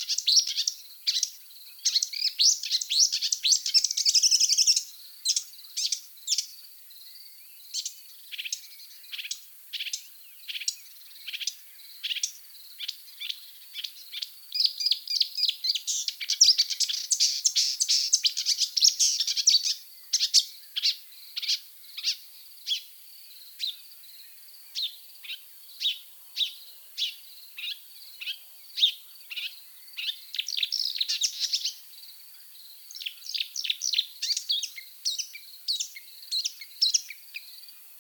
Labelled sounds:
Marsh Warbler (Acrocephalus palustris)
- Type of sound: song